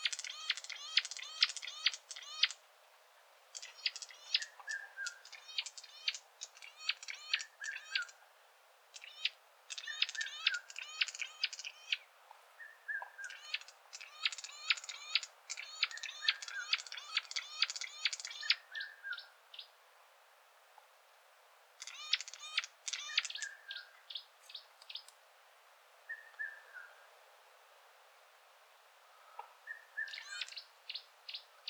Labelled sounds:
Green-backed Camaroptera (Camaroptera brachyura)
- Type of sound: call